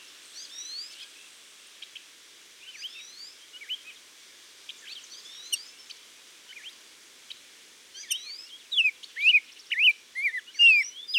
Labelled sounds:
Rose-breasted Grosbeak (Pheucticus ludovicianus)
- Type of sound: song